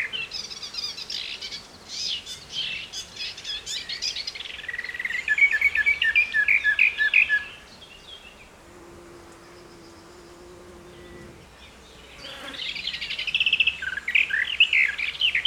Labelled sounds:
Garden Warbler (Sylvia borin)